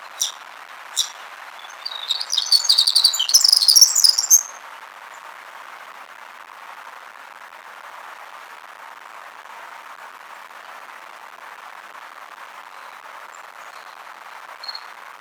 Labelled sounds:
Winter Wren (Troglodytes hiemalis)